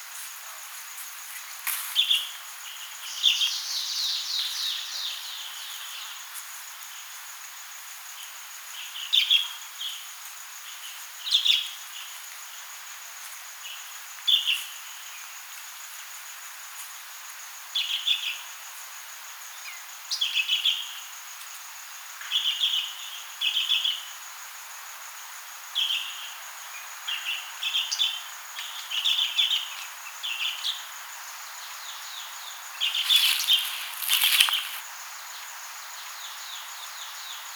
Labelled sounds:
Grey-headed Lovebird (Agapornis canus)
- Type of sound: call
- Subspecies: canus
- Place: Boeny, Mahajanga Province, Madagascar
- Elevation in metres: 170
- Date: 2018-05-15 09:00
- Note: A pair perched 20 meters away at top of dead10 meter tree